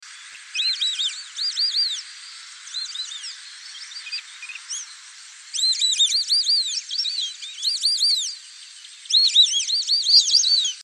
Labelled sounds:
White-faced Whistling Duck (Dendrocygna viduata)
- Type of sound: call
- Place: Ampijoroa Station, Ankarafonsika NP, Mahajanga Prov., Madagascar
- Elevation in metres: 120
- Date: 2010-11-21 17:43